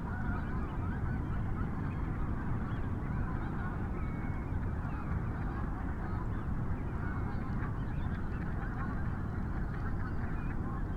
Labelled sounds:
Pink-footed Goose (Anser brachyrhynchus)